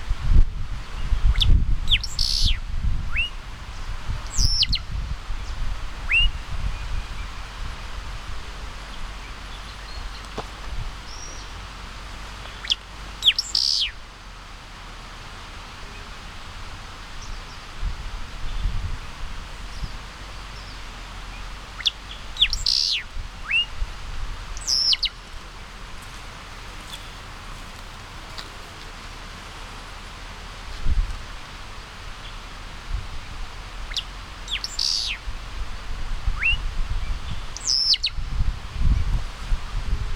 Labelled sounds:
Scrub Blackbird (Dives warczewiczi)
- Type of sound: song